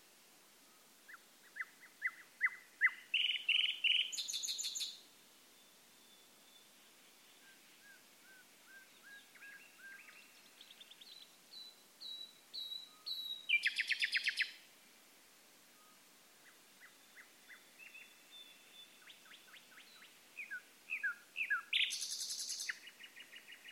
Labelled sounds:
Common Nightingale (Luscinia megarhynchos)
- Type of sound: song